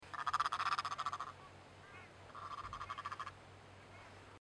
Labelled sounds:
Great Egret (Ardea alba)
- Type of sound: call
- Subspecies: modesta
- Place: Werribee Treatment Plant, Victoria, Australia
- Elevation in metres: 0
- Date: 2012-03-26 10:00
- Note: A bird calling in flight